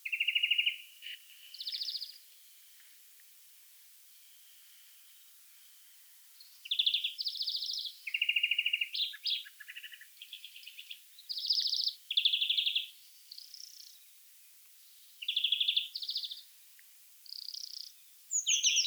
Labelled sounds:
European Greenfinch (Chloris chloris)
- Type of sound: song